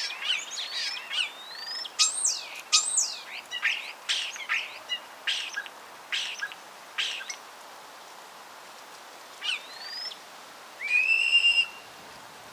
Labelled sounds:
Common Starling (Sturnus vulgaris)